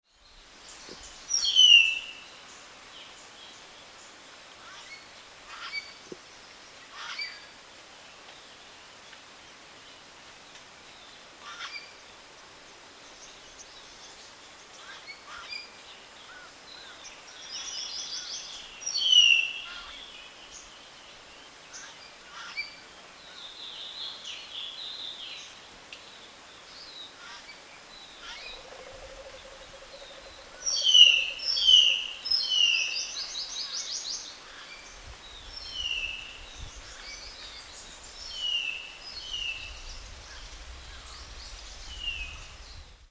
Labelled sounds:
Southern Hill Myna (Gracula indica)
- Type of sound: call
- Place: Pothumedu, Munnar, Kerala, India
- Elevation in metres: 1500
- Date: 2006-02-13
- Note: Thanks to Praveen J & Paul Holt for ID, by some, now considered a seperate species